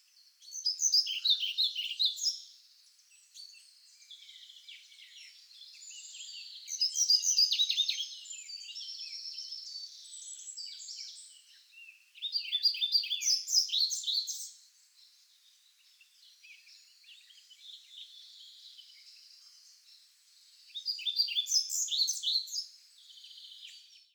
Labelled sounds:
European Pied Flycatcher (Ficedula hypoleuca)
- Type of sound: song